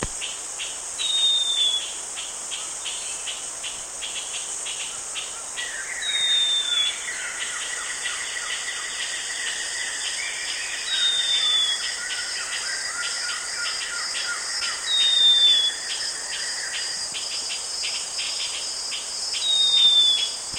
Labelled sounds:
Eyebrowed Wren-Babbler (Napothera epilepidota)
- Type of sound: call
- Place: Vu Qang, Ha Tinh Province, Vietnam
- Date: 1994-06-08
- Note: Previously published on AVoCet as AV5332. Certainty: 100%. ID determined by: not specifically indicated; recordist normally sees birds recorded and indicates if any question. GPS: Threatened Birds of Asia. could be song; high pitched whistle